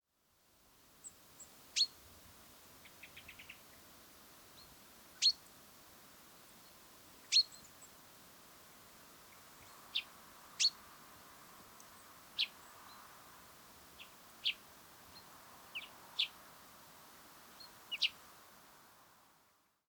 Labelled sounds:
Common Chaffinch (Fringilla coelebs)
- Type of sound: call
- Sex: male
- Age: adult
- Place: Viborg, Viborg Municipality, Central Denmark Region, Denmark
- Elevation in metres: 40
- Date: 2021-12-04 08:42